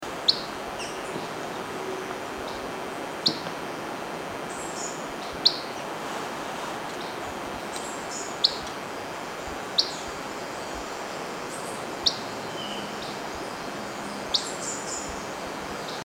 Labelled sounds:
Black-capped Flycatcher (Empidonax atriceps)
- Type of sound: call
- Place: Copey District, Dota, San José, Costa Rica
- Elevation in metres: 2600
- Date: 2019-07-24 06:30